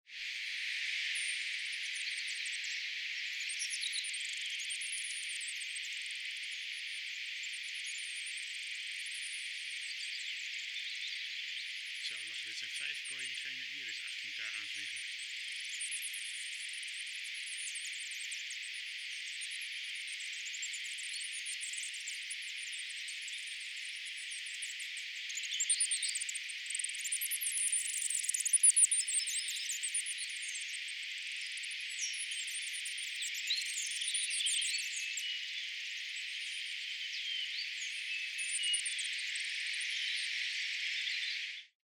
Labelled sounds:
Rainbow Starfrontlet (Coeligena iris)
- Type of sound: flight call
- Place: Quebrada Honda, Chotas, Cajamarca, Peru
- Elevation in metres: 2700
- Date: 2008-08-11 8:10
- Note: 5 Coeligena iris in pursuit of one another. Quite the sight. Recorded on a CORBIDI expedition